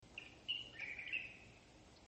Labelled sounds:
Light-vented Bulbul (Pycnonotus sinensis)